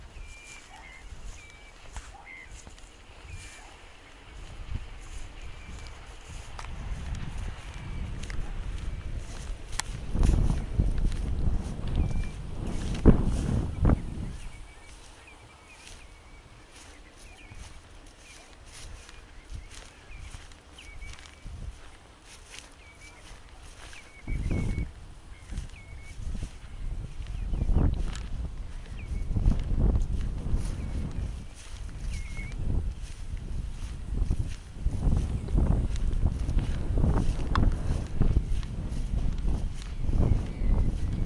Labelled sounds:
Common Redshank (Tringa totanus)
- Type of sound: alarm call, call, flight call
- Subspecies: totanus
- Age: adult
- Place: Gmina Kęty (near Malec), Powiat oświęcimski, Małopolskie, Poland
- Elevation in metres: 260
- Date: 2022-04-16 18:40
- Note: habitat: fishponds